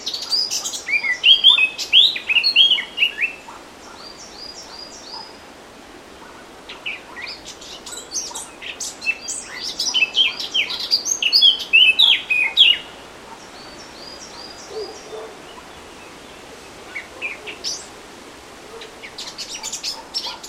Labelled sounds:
Eurasian Blackcap (Sylvia atricapilla)
- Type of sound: song